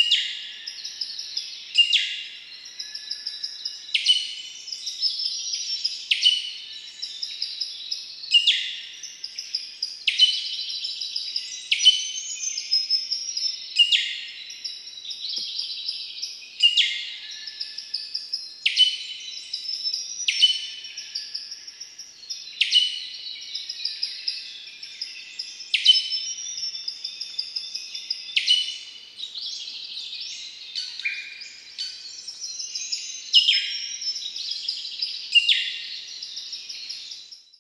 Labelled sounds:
Crescent Honeyeater (Phylidonyris pyrrhopterus)
- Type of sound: call